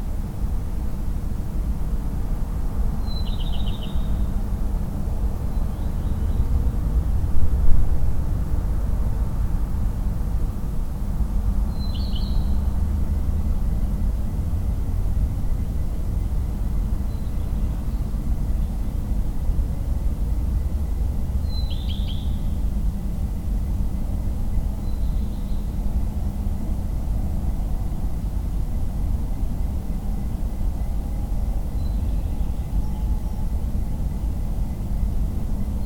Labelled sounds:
Common Redstart (Phoenicurus phoenicurus)
- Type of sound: song